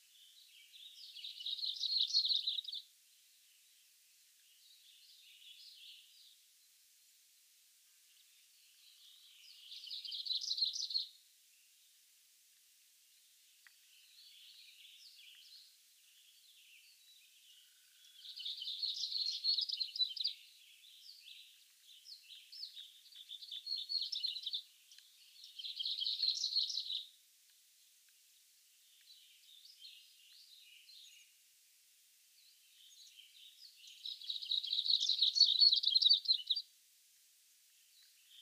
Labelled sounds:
Black-throated Grey Warbler (Setophaga nigrescens)
- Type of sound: song